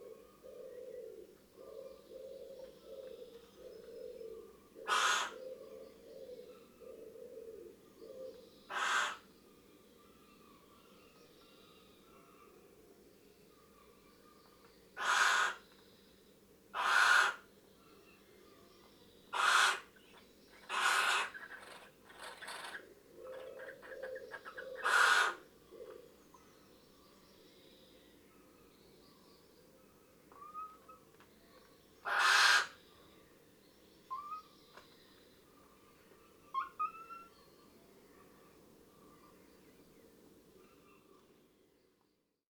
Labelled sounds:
Western Barn Owl (Tyto alba)